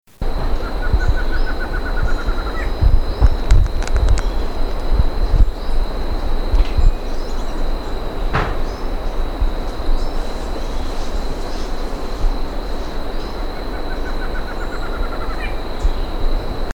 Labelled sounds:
Chestnut-backed Antshrike (Thamnophilus palliatus)
- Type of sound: song
- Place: Cock-of-the-Rock Lodge, San Pedro, Pilcopata Road, Dpto. Cusco, Peru
- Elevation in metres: 1400
- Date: 2003-08-30 16:00